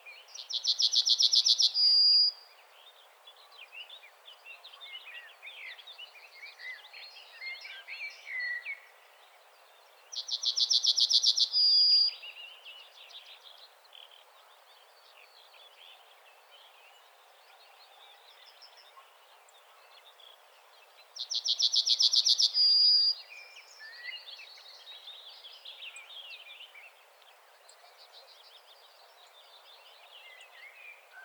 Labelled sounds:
Yellowhammer (Emberiza citrinella)
- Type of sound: song